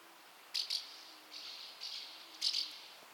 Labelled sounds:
Common House Martin (Delichon urbicum)
- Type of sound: call, flight call
- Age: adult
- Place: Hensies, Hainaut, Wallonie, Belgium
- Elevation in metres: 20
- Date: 2020-07-10 06:00
- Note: Recording from the biggest colony (95 nests in 2020) in the area. Flight calls of adult leaving the nest.HP Filter 1000Hz, -6dB, ME66 + Mixpre 3